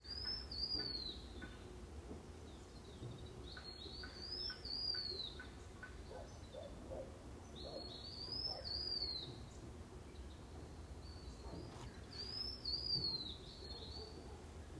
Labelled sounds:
Blue-winged Minla (Actinodura cyanouroptera)
- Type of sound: song
- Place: Cangshan National Geopark Tourist Center, Dali, Yunnan, China
- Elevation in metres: 2200
- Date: 2022-05-09 9:10